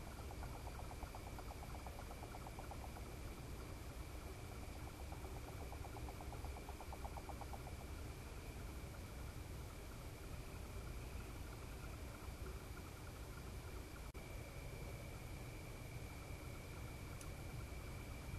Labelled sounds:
Red-necked Nightjar (Caprimulgus ruficollis)